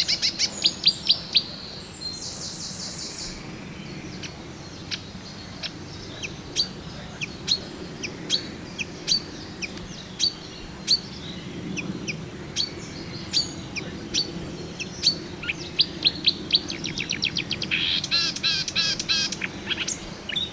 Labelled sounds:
Marsh Warbler (Acrocephalus palustris)
- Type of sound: song